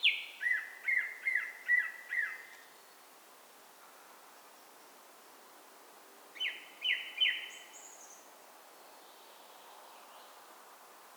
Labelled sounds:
Song Thrush (Turdus philomelos)
- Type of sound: song